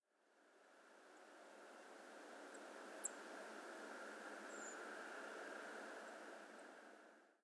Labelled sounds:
Common Blackbird (Turdus merula)
- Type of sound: flight call, nocturnal flight call
- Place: Tychy Hetmańska (near Tychy), Tychy, śląskie, Poland
- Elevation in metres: 260
- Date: 2020-10-06 23:21
- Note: Nocturnal recording in the city, high pass filter 300 48 dB, ZOOM H1n